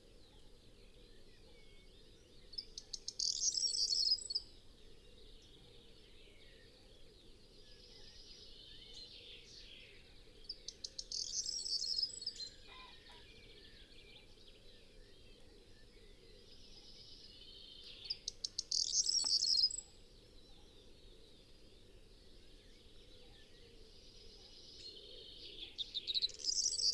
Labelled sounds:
Corn Bunting (Emberiza calandra)
- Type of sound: song